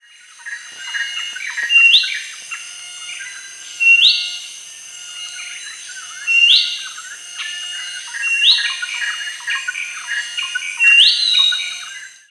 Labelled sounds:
Ferruginous Babbler (Pellorneum bicolor)
- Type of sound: song
- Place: Mersing (near Kahang), Johor, Malaysia
- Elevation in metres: 260
- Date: 2017-08-19 08:30